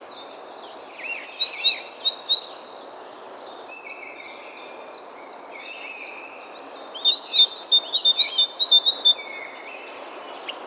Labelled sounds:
Great Tit (Parus major)
- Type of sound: song
- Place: Siebentischwald, Augsburg, Bavarian Swabia, Bavaria, Germany
- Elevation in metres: 500
- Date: 2014-03-28 08:30
- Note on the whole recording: in mixed forest - P. major background = call